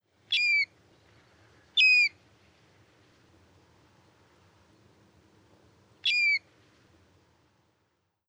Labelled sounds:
European Golden Plover (Pluvialis apricaria)
- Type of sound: flight call
- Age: juvenile
- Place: Vitskärsudden, Västerbottens län, Sweden
- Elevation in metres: 0
- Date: 2020-09-29 07:00